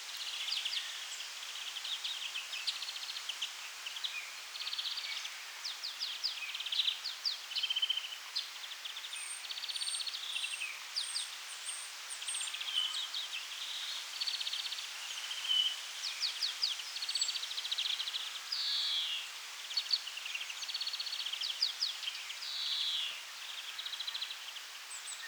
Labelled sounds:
European Greenfinch (Chloris chloris)